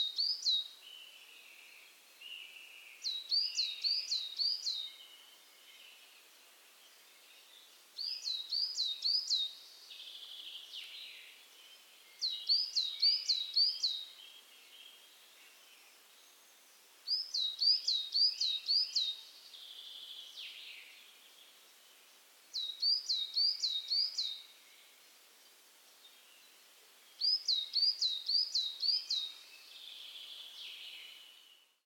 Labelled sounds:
Coal Tit (Periparus ater)
- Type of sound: song